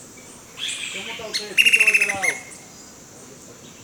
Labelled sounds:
Antillean Piculet (Nesoctites micromegas)
- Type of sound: song
- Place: Los Limones, Dominican Republic
- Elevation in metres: 280
- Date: 2014-09-30 09:00